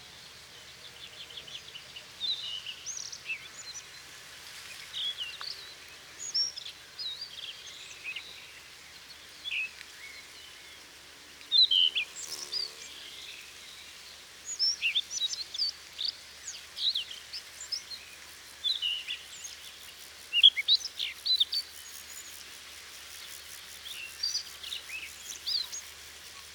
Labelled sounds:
Rufous-tailed Scrub Robin (Cercotrichas galactotes)
- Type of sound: song